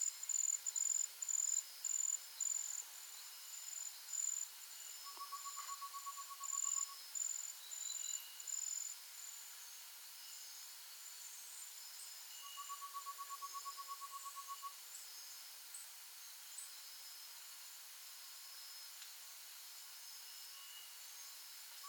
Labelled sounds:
Amazonian Pygmy Owl (Glaucidium hardyi)
- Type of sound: song